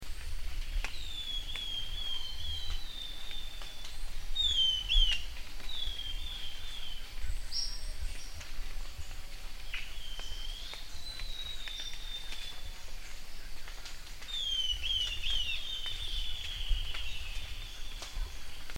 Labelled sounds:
Chestnut-crowned Becard (Pachyramphus castaneus)
- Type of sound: song
- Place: Reserva Nantar, Macas, Morona-Santiago, Ecuador
- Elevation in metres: 1060
- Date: 2012-07-05 07:30
- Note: Two individuals moving with a mixed flock through the subcanopy